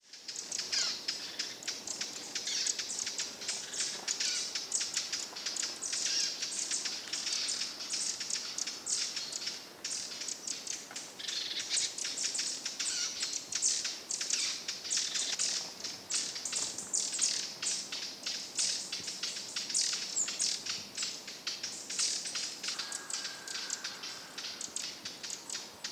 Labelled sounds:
Eurasian Blackcap (Sylvia atricapilla)
- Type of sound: call
- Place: Naharkhoran trail, Gorgan, Golestan Province, Iran
- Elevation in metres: 650
- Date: 2019-11-23 16:30